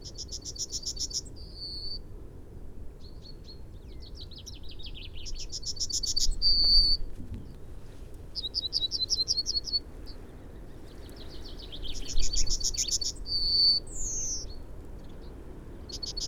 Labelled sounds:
Yellowhammer (Emberiza citrinella)